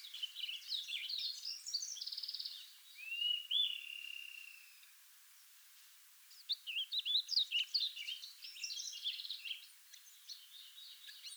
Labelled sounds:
Warbling Vireo (Vireo gilvus)
- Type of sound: subsong